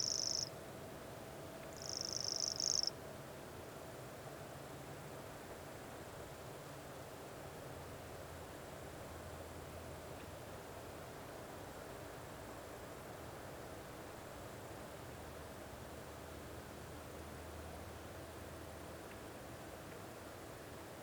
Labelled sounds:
Common Grasshopper Warbler (Locustella naevia)
- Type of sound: song